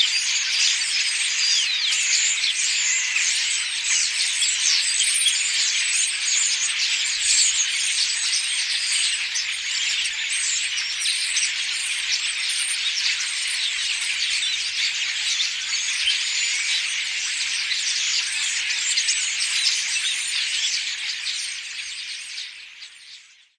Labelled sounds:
Common Starling (Sturnus vulgaris)
- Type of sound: song